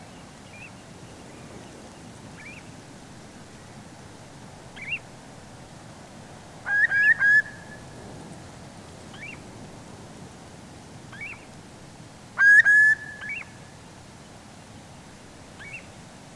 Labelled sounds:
Eurasian Curlew (Numenius arquata)
- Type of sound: nocturnal flight call